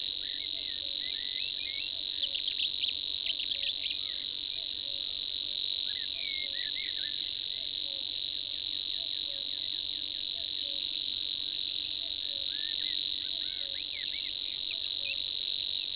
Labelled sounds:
Savi's Warbler (Locustella luscinioides)
- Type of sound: song